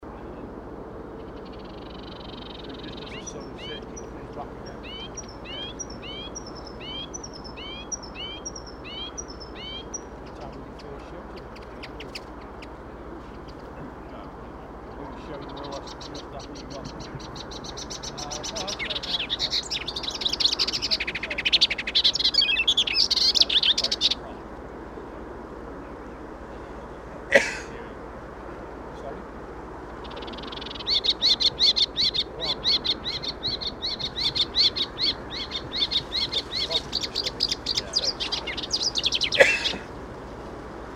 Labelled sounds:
Melodious Warbler (Hippolais polyglotta)
- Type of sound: song
- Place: Solihull District (near Hampton in Arden), West Midlands, England, United Kingdom
- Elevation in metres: 100
- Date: 2015-06-18 19:00